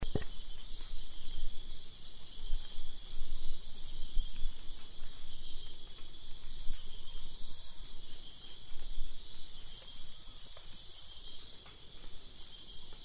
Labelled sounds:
Tropical Kingbird (Tyrannus melancholicus)
- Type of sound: song
- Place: San Onofre, Sucre, Colombia
- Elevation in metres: 60
- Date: 2017-04-22 05:15